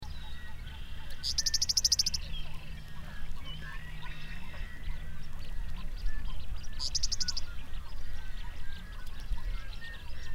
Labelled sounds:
Eastern Meadowlark (Sturnella magna)
- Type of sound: call
- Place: Cheyenne Bottoms, Barton County, Kansas, United States
- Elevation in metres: 550
- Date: 2017-05-10 20:36
- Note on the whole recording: Extended cut of chattery call notes from bird in marshy mixed-grass field